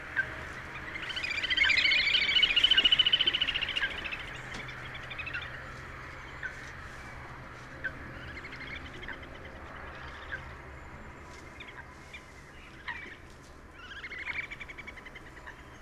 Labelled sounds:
Little Grebe (Tachybaptus ruficollis)
- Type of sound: song
- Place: Kölja våtmark, Trensum, Blekinge län, Sweden
- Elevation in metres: 10
- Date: 2020-04-06 11:30